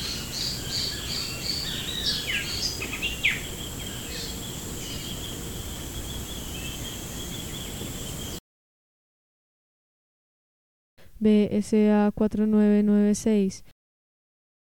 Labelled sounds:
Olivaceous Saltator (Saltator olivascens)